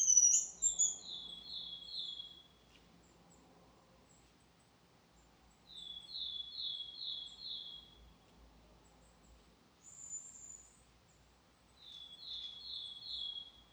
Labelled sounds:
Hazel Grouse (Tetrastes bonasia)